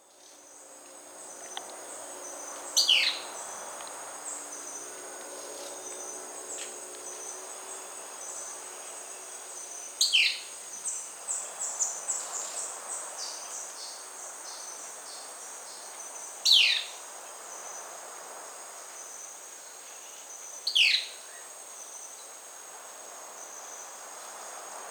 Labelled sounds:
Golden-collared Manakin (Manacus vitellinus)
- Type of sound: call
- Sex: male
- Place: Reserva Natural San Pedro, Buenaventura, Valle del Cauca, Colombia
- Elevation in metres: 50
- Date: 2009-05-23 17:00
- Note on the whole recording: OHM062A1245